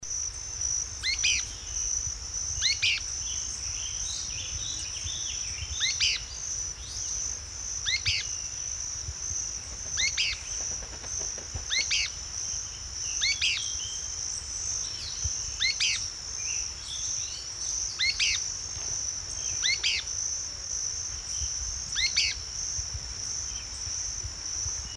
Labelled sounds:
Pale-breasted Spinetail (Synallaxis albescens)
- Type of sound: song
- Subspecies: nesiotis
- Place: Magdalena: San Lorenzo ridge, Sierra Nevada de Santa Marta, Colombia
- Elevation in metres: 1240
- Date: 2007-02-23 16:30